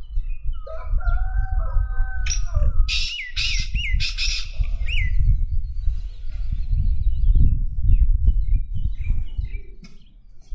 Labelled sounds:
Black Francolin (Francolinus francolinus)
- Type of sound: call